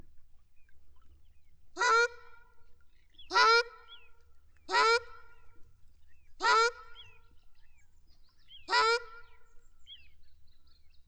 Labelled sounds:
Ruddy Shelduck (Tadorna ferruginea)
- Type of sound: alarm call, call
- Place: Lamaiin Hiid, Saixan-Ovoo, Dundgovi, Mongolia
- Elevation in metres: 1300
- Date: 2023-05-26 06:11